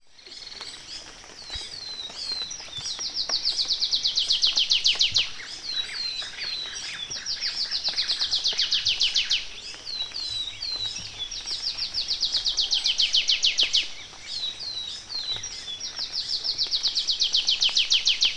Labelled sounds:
Buff-rumped Warbler (Myiothlypis fulvicauda)
- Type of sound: song
- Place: Hotel Tinamú Birding Nature Reserve, Colombia
- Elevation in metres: 1000
- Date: 2016-03-02 07:00
- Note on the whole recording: ground-small creek-cold morning-dry season